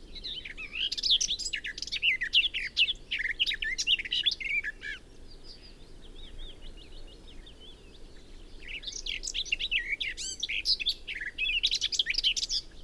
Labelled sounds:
Garden Warbler (Sylvia borin)
- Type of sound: song